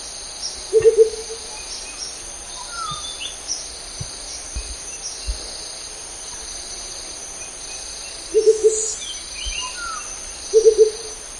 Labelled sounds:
Black-faced Coucal (Centropus melanops)
- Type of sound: call
- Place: PICOP, Bislig, Mindanao, Philippines
- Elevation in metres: 160
- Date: 2015-01-23 09:00